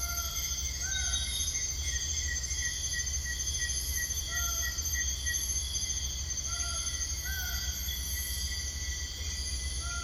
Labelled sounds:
Lined Forest Falcon (Micrastur gilvicollis)
- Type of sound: song